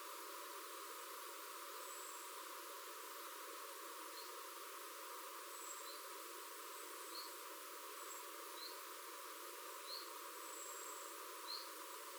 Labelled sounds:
Common Chiffchaff (Phylloscopus collybita)
- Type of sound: call